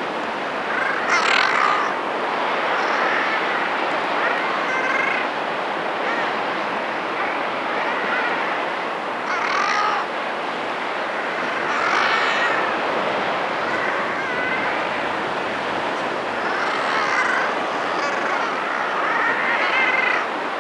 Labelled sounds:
Thick-billed Murre (Uria lomvia)
- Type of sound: call, song
- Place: Westfjords Region, Iceland
- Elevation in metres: 140
- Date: 2018-07-21 08:00